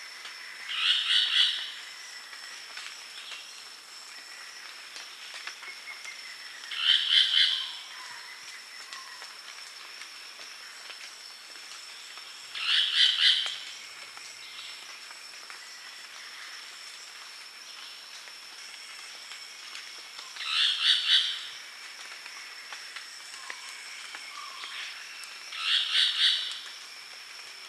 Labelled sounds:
Pernambuco Foliage-gleaner (Automolus lammi)
- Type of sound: song